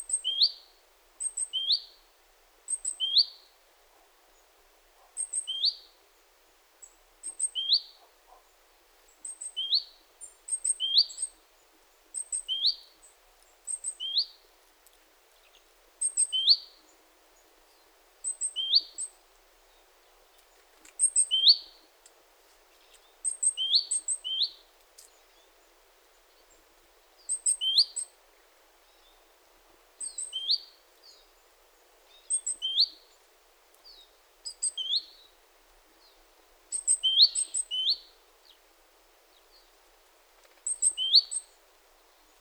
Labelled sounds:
Great Tit (Parus major)